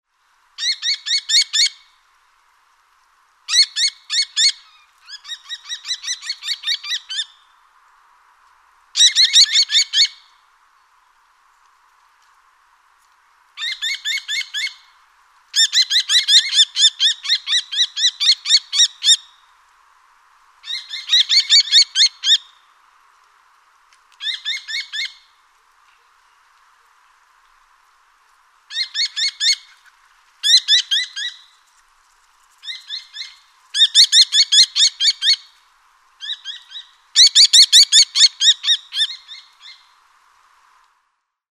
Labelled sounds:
Common Kestrel (Falco tinnunculus)
- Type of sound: call, flight call
- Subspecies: tinnunculus
- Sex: female, male
- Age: adult
- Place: Gmina Sochaczew (near Mokas), sochaczewski, mazowieckie, Poland
- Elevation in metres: 80
- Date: 2020-04-14 13:00
- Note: Begining from the female sitting by potential breeding place - nest of Hooded Crow Male flying around female 0:05.000